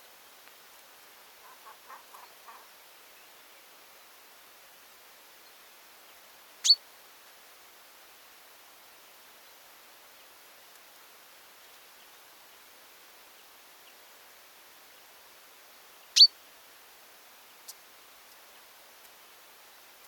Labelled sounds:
Common Chaffinch (Fringilla coelebs)
- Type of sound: call